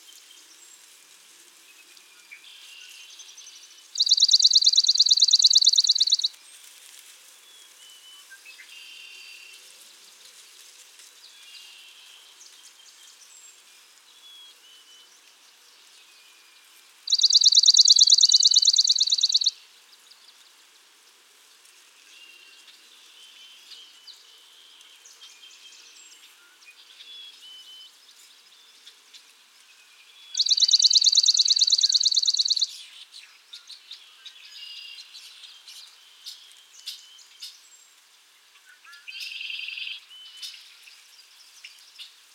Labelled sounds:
Swamp Sparrow (Melospiza georgiana)
- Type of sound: song